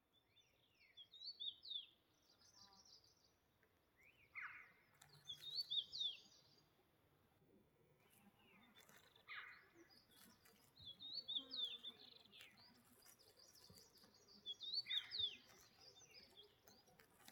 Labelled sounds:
Common Rosefinch (Carpodacus erythrinus)
- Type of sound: song
- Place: Yushu, Qinghai, China
- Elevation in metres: 4200
- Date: 2023-06-25 09:09